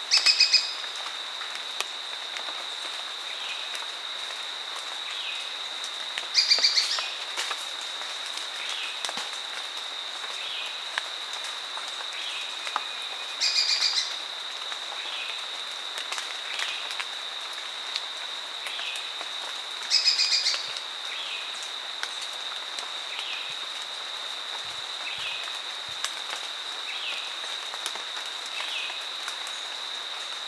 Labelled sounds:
White-throated Spadebill (Platyrinchus mystaceus)
- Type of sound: song